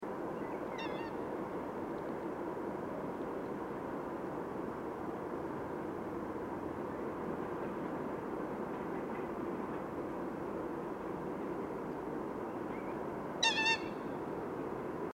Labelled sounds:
Eurasian Coot (Fulica atra)
- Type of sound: flight call
- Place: Thames View Hill, Chafford Hundred, United Kingdom
- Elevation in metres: 30
- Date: 2018-03-15 23:00
- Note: part of a nocturnal recording session